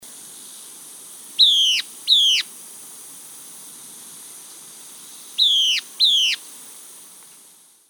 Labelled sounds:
Euler's Flycatcher (Lathrotriccus euleri)
- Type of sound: call
- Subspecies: euleri
- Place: Arujá, São Paulo, Brazil
- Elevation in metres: 700
- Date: 2002-02-23 09:58